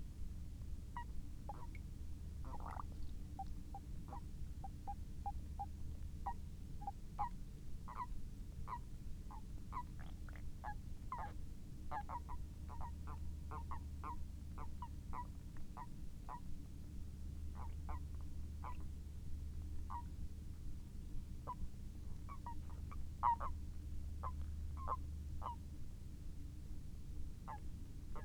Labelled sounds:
Common Toad (Bufo bufo)
- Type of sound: advertisement call